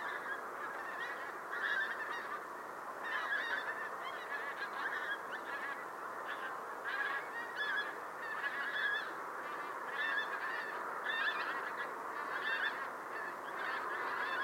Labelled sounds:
Pink-footed Goose (Anser brachyrhynchus)
- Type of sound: nocturnal flight call